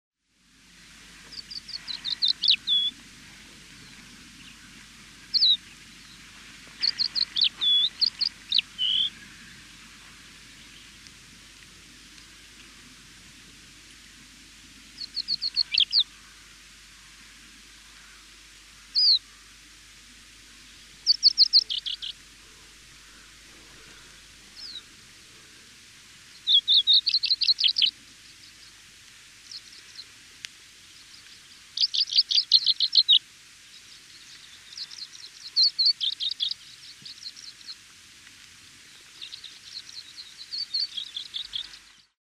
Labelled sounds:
Red-capped Lark (Calandrella cinerea)